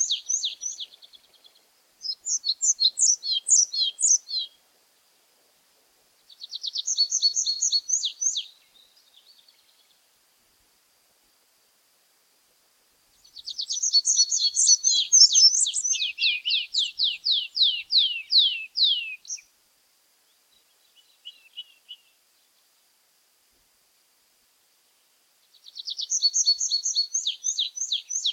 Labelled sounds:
Semicollared Flycatcher (Ficedula semitorquata)
- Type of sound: song